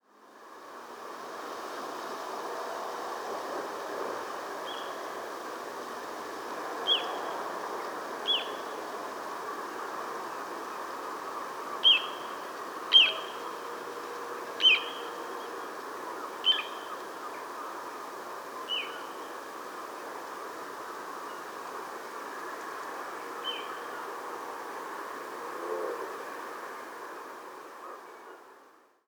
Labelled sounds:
Little Ringed Plover (Charadrius dubius)
- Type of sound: nocturnal flight call
- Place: Hampden Park, East Sussex, United Kingdom
- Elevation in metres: 20
- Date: 2023-04-27 03:00